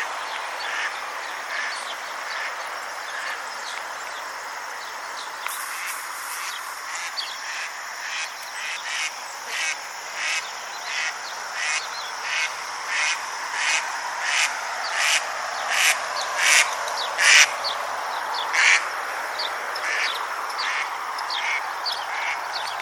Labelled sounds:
Mallard (Anas platyrhynchos)
- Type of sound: flight call